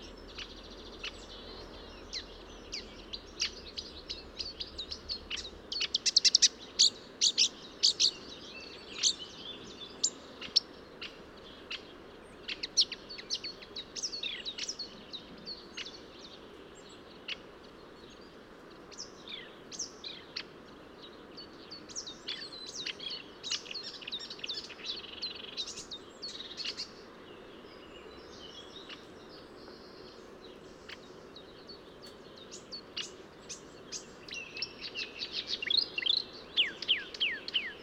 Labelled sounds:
Marsh Warbler (Acrocephalus palustris)
- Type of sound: song